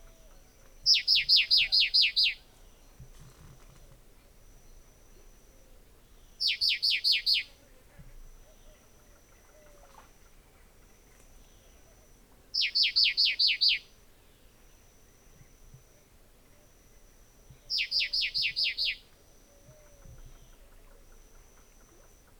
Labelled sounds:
Mangrove Vireo (Vireo pallens)
- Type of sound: call